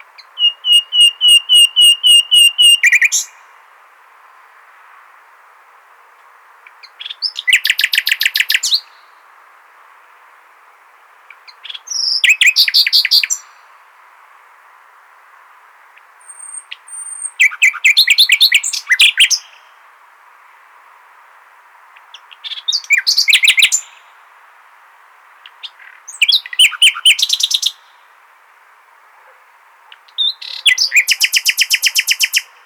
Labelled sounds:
Common Nightingale (Luscinia megarhynchos)
- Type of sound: song